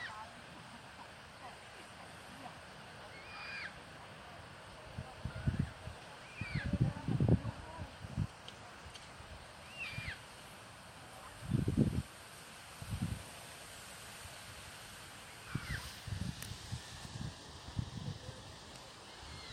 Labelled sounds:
Eurasian Coot (Fulica atra)
- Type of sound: begging call